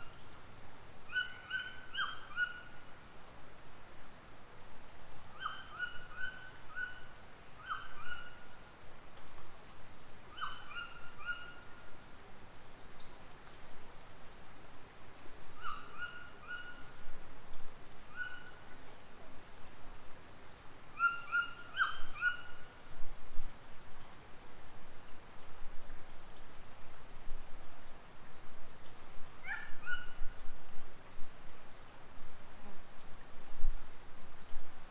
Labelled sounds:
White-throated Toucan (Ramphastos tucanus)
- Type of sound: song